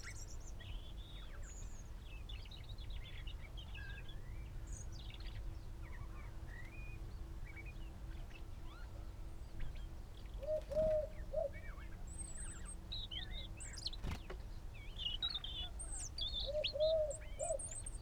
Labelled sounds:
European Robin (Erithacus rubecula)
- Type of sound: subsong